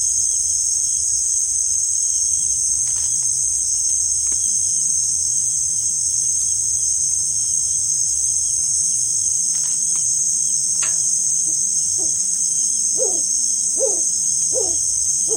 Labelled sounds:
Mottled Owl (Strix virgata)
- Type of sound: call